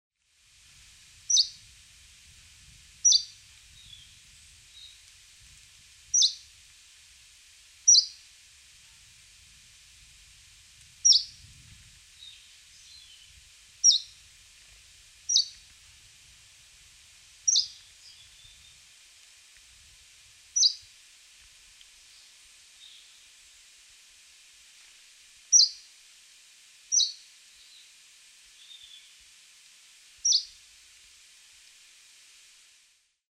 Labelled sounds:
Canary Islands Chiffchaff (Phylloscopus canariensis)
- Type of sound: call
- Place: Isla de la Palma (near Santa Cruz de la Palma), Santa Cruz de Tenerife, Canarias, Spain
- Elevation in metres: 1600
- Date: 2012-12-12 10:00